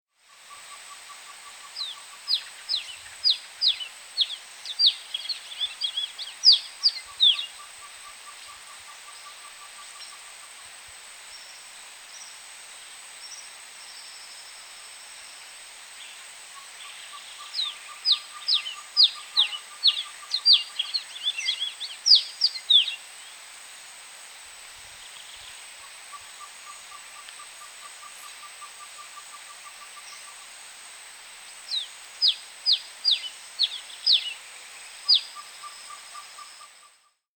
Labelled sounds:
Chestnut-bellied Seedeater (Sporophila castaneiventris)
- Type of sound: song
- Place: Peruvian side of R’o Javar’ near Reserva Natural Palmar’, Loreto, Peru
- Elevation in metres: 50
- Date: 2010-08-10 15:00